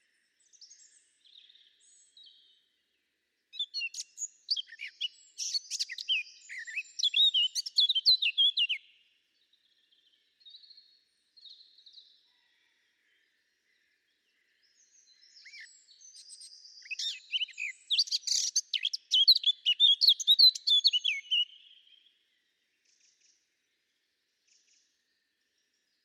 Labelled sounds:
Eurasian Blackcap (Sylvia atricapilla)